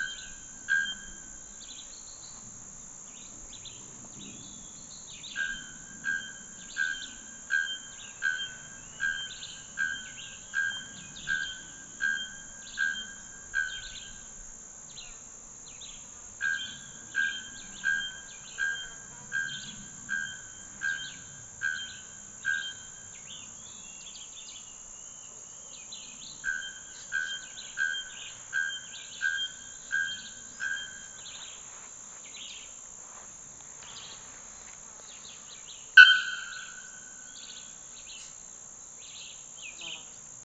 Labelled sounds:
Bare-throated Bellbird (Procnias nudicollis)